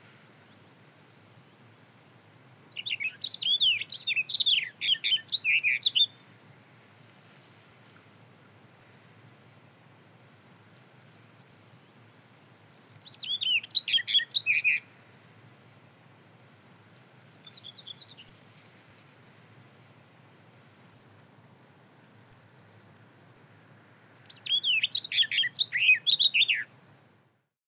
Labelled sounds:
Barred Warbler (Curruca nisoria)
- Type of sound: song